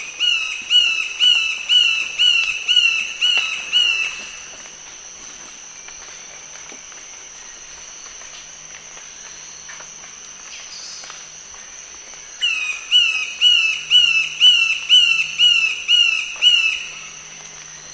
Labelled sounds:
Checker-throated Woodpecker (Chrysophlegma mentale)
- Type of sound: song